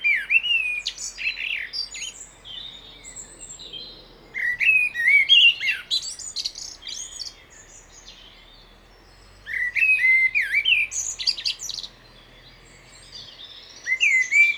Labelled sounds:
Common Blackbird (Turdus merula)